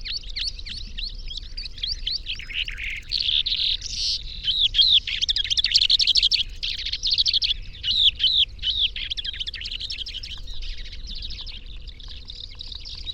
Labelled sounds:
Calandra Lark (Melanocorypha calandra)